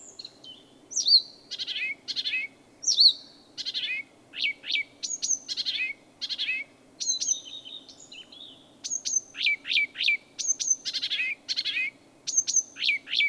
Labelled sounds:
Blyth's Reed Warbler (Acrocephalus dumetorum)